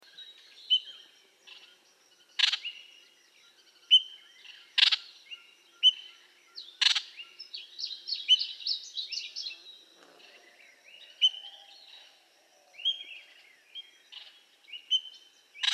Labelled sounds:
Streak-backed Oriole (Icterus pustulatus)
- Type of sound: dawn song
- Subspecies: microstictus
- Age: adult
- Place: Minas Nuevas, Álamos, Sonora, Mexico
- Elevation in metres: 400
- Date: 2019-07-22 04:58
- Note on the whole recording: individual no 2 here on this date; Arroyo Aguamarina